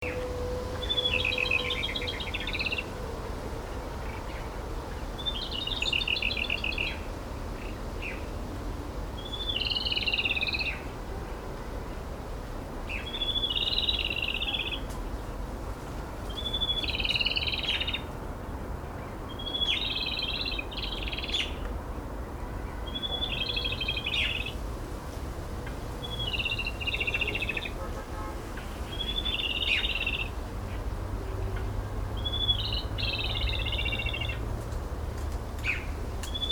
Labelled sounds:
Rufous-tailed Robin (Larvivora sibilans)
- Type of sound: song
- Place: Nanchang. Southern end of Qianhu, China
- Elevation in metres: 40
- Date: 2015-04-18 10:00
- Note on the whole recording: About 5 widely scattered migrants in this wooded site, singing from cover, bird not seen. Different bird from XC236442